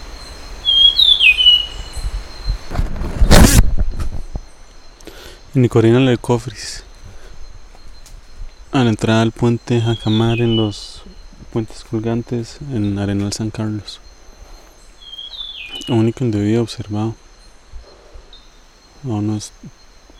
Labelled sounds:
White-breasted Wood Wren (Henicorhina leucosticta)
- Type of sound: call